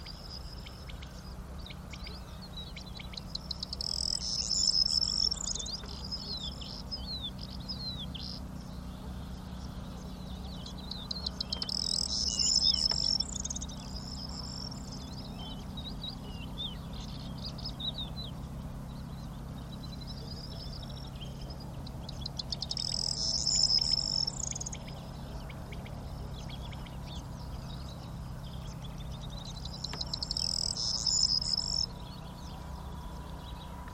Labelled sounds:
Corn Bunting (Emberiza calandra)
- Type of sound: song